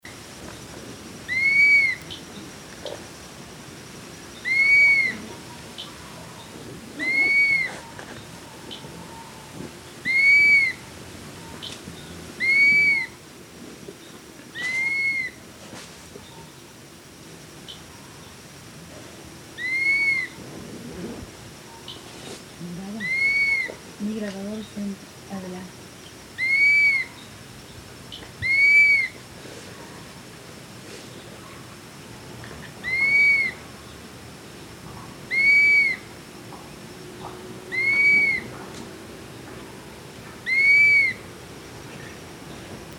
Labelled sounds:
Dusky-capped Flycatcher (Myiarchus tuberculifer)
- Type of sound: call
- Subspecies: atriceps
- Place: Azuay: upper Yunguilla Valley, Ecuador
- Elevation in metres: 1650
- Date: 1998-11-17 07:00